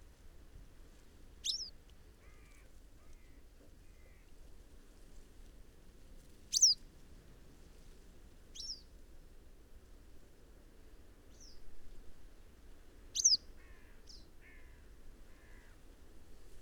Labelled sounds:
Western Yellow Wagtail (Motacilla flava)